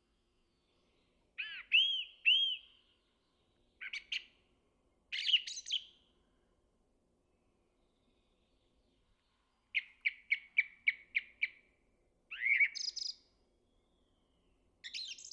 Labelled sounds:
Song Thrush (Turdus philomelos)
- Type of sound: song